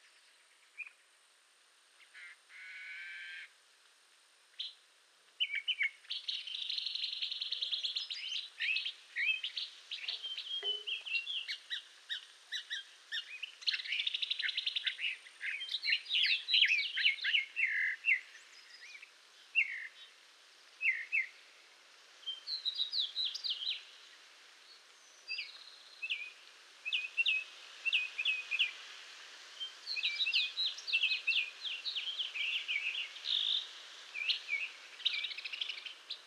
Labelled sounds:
Northern Mockingbird (Mimus polyglottos)
- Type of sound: song